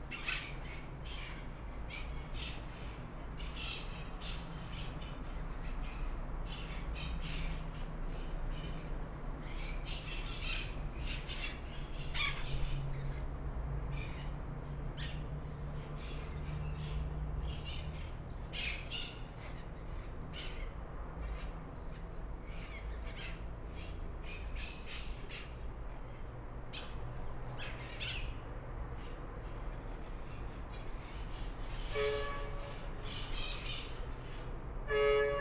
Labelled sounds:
Mitred Parakeet (Psittacara mitratus)